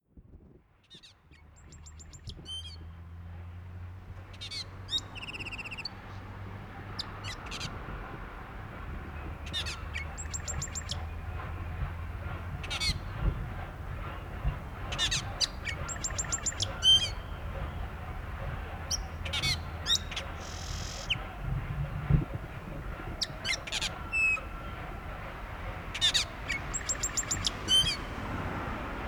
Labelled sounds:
Austral Blackbird (Curaeus curaeus)
- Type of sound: song
- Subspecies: curaeus
- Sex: female, male
- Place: Los Dominicos (Las Condes), Chile
- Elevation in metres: 750
- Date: 2019-10-23 18:30
- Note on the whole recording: This recording was done during one of the many social justice demonstrations into Chilean October's Social Explosion. The songs came from a pair of Austral Blackbirds, so I supposed that males and females are able to sing these songs as a duet as a mating display. As a soundscape, it's possible to hear the crowd screaming and hitting cooking pots as a way to show the discomfort with military forces in the streets, assassinations, human rights rape and the curfews in the last days. These issues remember us of the tragical nightmare during the last military dictatorship which finished with the life of mass people. We're several who think that the noise will be our shield against apathy and the terror implemented by the actual government through the institutional frame and the state. We ask for international support to empathize with us and mash the communication wall